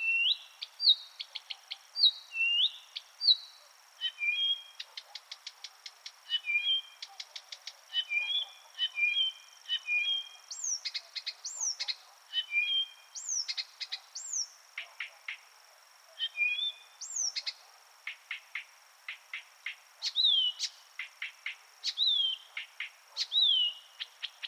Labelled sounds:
Blyth's Reed Warbler (Acrocephalus dumetorum)
- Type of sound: song